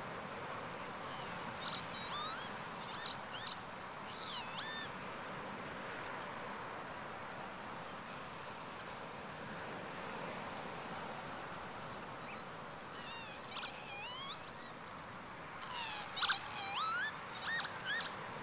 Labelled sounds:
Northern Lapwing (Vanellus vanellus)
- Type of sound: nocturnal flight call